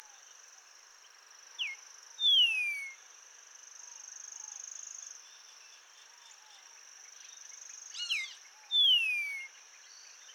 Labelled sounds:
Cinnamon-bellied Saltator (Saltator grandis)
- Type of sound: song
- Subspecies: grandis
- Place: ASHRAM PUERTO ESCONDIDO, El Tomatal Santa María Colotepec, Oaxaca, Mexico
- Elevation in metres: 10
- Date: 2022-08-11 07:30